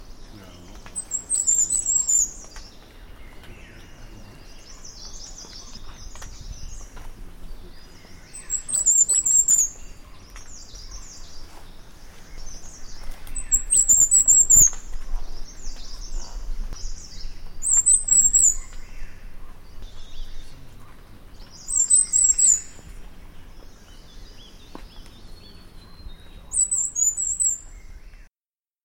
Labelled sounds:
Chestnut-crowned Warbler (Phylloscopus castaniceps)
- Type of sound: song
- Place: Doi Inthanon National Park, KM 37.5, Thailand
- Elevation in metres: 1700
- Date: 2015-01-07 07:30